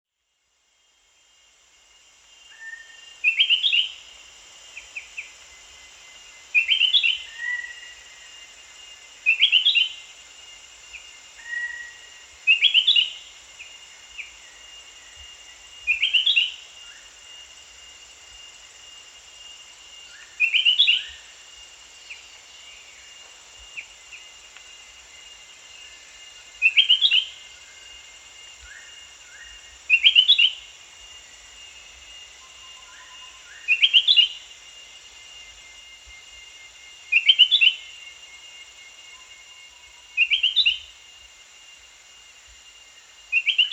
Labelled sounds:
Spectacled Bulbul (Ixodia erythropthalmos)
- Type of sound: song
- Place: Danum Valley, Sabah, Borneo, Malaysia
- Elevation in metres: 240